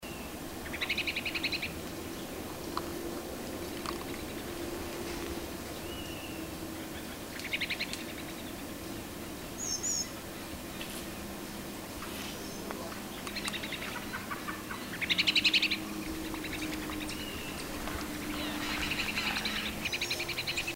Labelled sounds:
Clay-colored Thrush (Turdus grayi)
- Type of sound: call
- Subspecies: megas
- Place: Finca El Pilar, San Cristobal El Bajo, Sacatepequez, Guatemala
- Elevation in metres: 1700
- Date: 2013-03-04 07:30